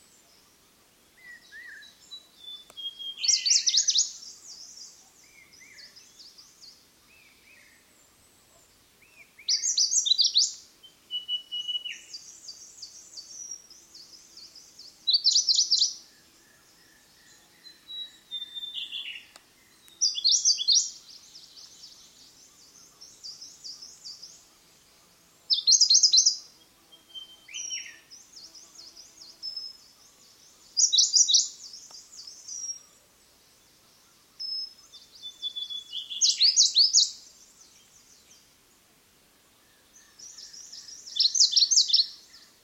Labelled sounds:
Green-crowned Warbler (Phylloscopus burkii)
- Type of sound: song